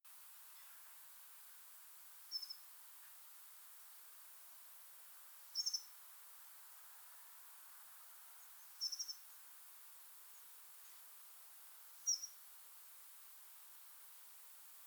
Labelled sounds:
Dunnock (Prunella modularis)
- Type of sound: call
- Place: Arnhem, Arnhem, Gelderland, Netherlands
- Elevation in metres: 40
- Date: 2016-09-18 07:26